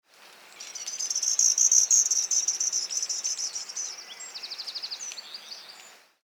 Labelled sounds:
Eurasian Wren (Troglodytes troglodytes)
- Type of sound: strange chatter (?)
- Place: Gentbrugse Meersen (south), Destelbergen, Oost-Vlaanderen, Belgium
- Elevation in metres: 0
- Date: 2017-04-03 08:00
- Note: strange sound produced by one of two wrens hopping around willow and dense Rubus bush - around nest site?